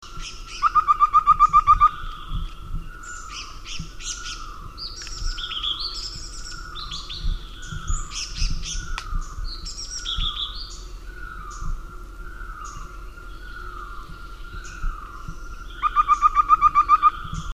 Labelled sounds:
Slender-billed Scimitar Babbler (Pomatorhinus superciliaris)
- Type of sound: song
- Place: Yingkiong, Arunachal Pradesh, India
- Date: 2006-03-22